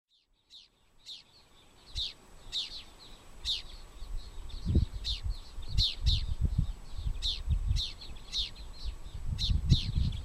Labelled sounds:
Brandt's Mountain Finch (Leucosticte brandti)
- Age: juvenile
- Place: Rushon, Gorno-Badakhshan Autonomous Province, Tajikistan
- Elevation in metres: 4300
- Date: 2017-08-27 10:00